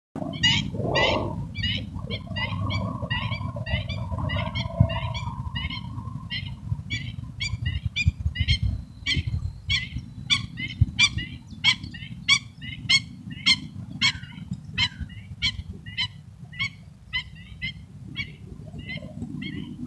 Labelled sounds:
Black-winged Stilt (Himantopus himantopus)
- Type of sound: flight call
- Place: Sânpaul, Martinis, Harghita County, Romania
- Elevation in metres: 482
- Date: 2022-04-21 10:48